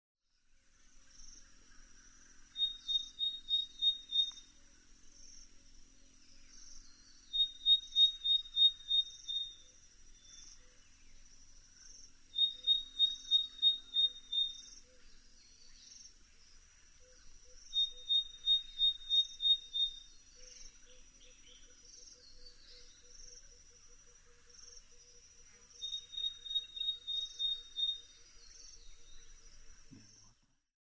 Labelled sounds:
Red-cheeked Wattle-eye (Platysteira blissetti)